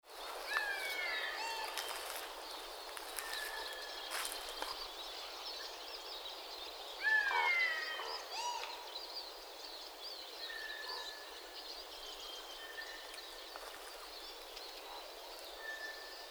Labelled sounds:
Eurasian Jay (Garrulus glandarius)
- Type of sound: call
- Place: Gmina Lipowiec Kościelny, mławski, mazowieckie, Poland
- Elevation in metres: 150
- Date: 2017-03-13 10:00